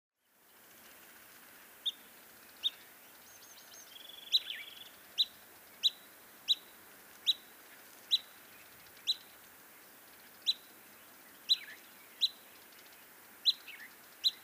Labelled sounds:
Hammond's Flycatcher (Empidonax hammondii)
- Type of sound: call
- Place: Kitchen Creek Rd, south section, Cleveland National Forest, San Diego County, California, United States
- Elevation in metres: 1300
- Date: 2015-04-08 08:36
- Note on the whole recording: first on open perch, then hidden